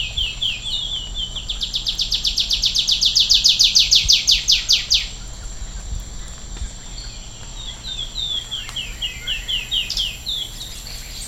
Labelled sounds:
Buff-rumped Warbler (Myiothlypis fulvicauda)
- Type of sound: song